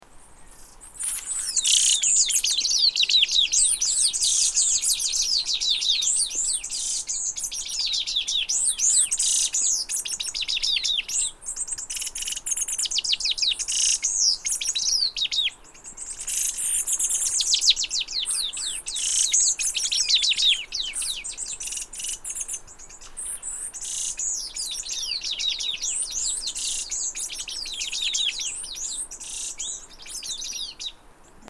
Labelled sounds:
Cuzco Brushfinch (Atlapetes canigenis)
- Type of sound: call
- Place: San Luis, Abra Malaga, Cusco dept., Peru
- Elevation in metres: 3000
- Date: 2011-03-24 10:00
- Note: in response to playback; an especially long series of calls from a pair of birds